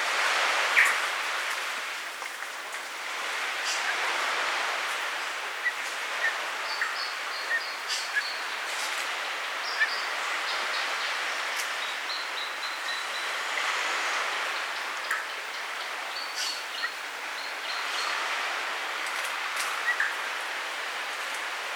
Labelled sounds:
Tui (Prosthemadera novaeseelandiae)